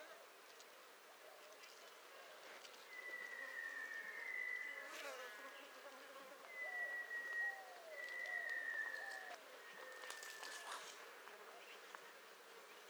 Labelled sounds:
Montezuma Quail (Cyrtonyx montezumae)
- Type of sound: duet